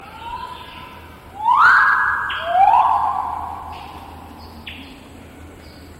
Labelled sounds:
Magnificent Riflebird (Ptiloris magnificus)
- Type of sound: song
- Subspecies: magnificus
- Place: Amamapare, Freeport, Papua, Indonesia
- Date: 2002-04-18 08:11